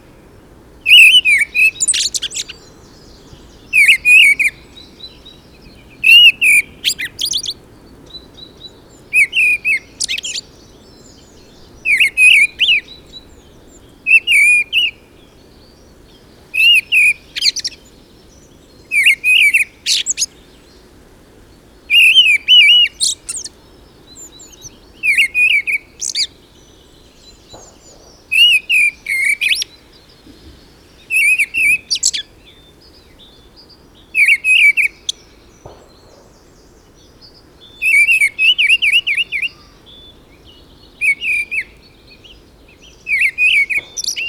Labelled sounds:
Mistle Thrush (Turdus viscivorus)
- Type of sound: song